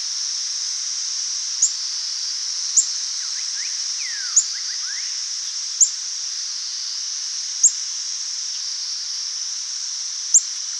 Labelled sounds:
Ashy-throated Warbler (Phylloscopus maculipennis)
- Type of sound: call